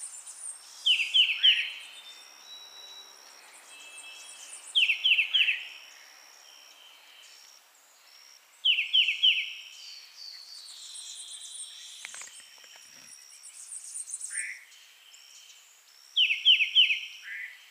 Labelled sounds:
Green Shrike-Vireo (Vireolanius pulchellus)
- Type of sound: song